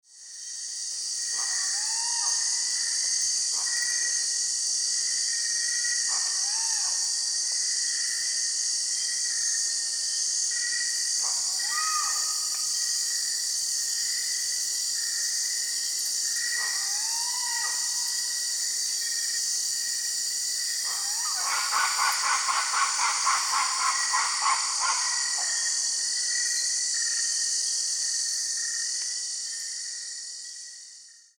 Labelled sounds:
Marail Guan (Penelope marail)
- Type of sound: calls at dusk
- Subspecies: marail
- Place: Régina, grande Montagne tortue Bélizon, French Guiana
- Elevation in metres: 200
- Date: 2010-09-21